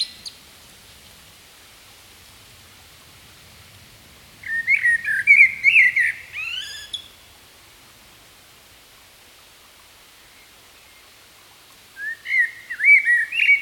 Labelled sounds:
Common Blackbird (Turdus merula)
- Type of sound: song